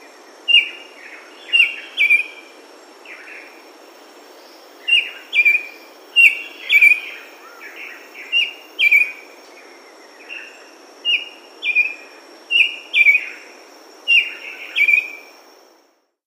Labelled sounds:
Red-crowned Ant Tanager (Habia rubica)
- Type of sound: call
- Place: Red Trail, Reserva Ecologica Guapiaçu, Brazil
- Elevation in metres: 600
- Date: 2015-11-29 06:25